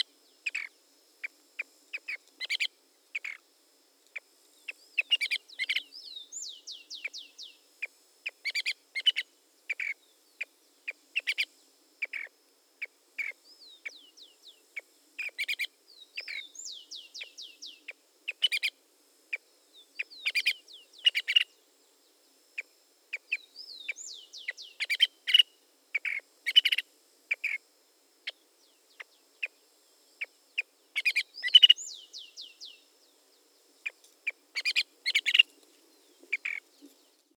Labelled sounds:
Russet-crowned Crake (Rufirallus viridis)
- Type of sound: call